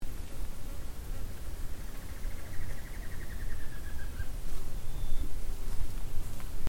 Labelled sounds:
Plain-brown Woodcreeper (Dendrocincla fuliginosa)
- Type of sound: call
- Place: Santa Fé de Antioquia, Antioquia, Colombia
- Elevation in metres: 800
- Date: 2017-06-25 08:30